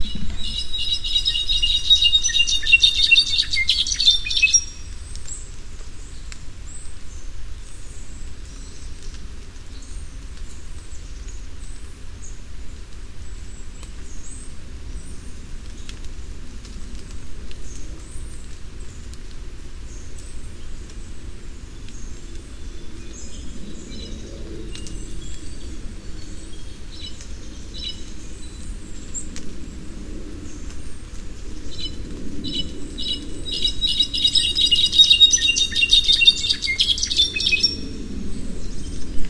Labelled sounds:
Brown-backed Solitaire (Myadestes occidentalis)
- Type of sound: song
- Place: Contadero, Mexico City, Mexico
- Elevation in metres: 2700
- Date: 2013-08-24 09:30
- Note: responding at another Brown-backed Solitaire. Seen 5 birds together in this spot